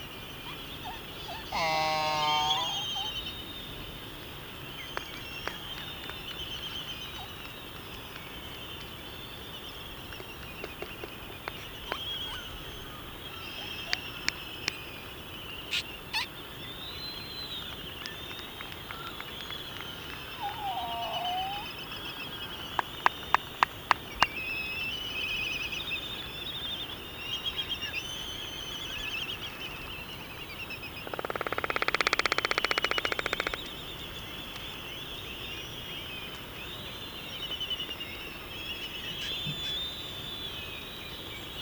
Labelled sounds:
Laysan Albatross (Phoebastria immutabilis)
- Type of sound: call
- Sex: female, male
- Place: Sand Island, Midway Atoll, United States
- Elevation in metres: 0
- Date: 1997-12-26
- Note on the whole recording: Laysan albatross soundscape ... unfiltered ... parabolic